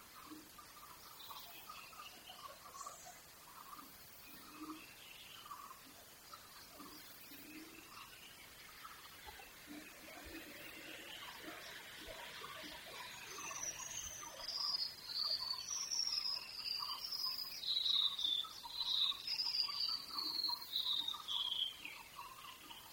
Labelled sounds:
Golden-bellied Gerygone (Gerygone sulphurea)
- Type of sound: song